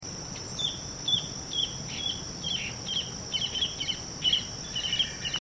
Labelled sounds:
Orange-breasted Thornbird (Phacellodomus ferrugineigula)
- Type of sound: song
- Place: Viçosa, Minas Gerais, Brazil
- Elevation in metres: 800
- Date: 2012-05-24 08:30